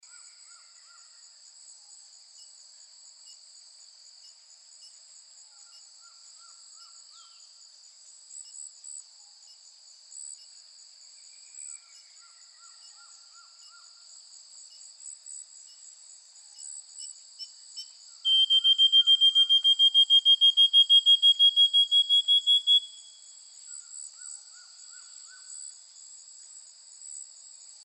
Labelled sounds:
Wing-banded Wren (Microcerculus bambla)
- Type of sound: song
- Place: Monts la fumée - Saül, French Guiana
- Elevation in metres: 350
- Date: 2010-10-26 09:05